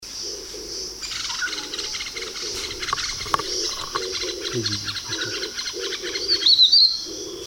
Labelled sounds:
Fulvous-breasted Woodpecker (Dendrocopos macei)
- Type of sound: alarm call
- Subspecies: macei
- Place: pangot uttarakhand, India
- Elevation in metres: 2000
- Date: 2012-05-17